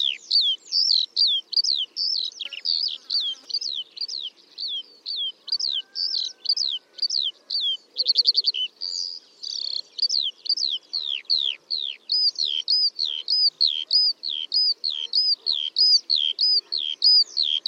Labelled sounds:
Eurasian Skylark (Alauda arvensis)
- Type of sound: song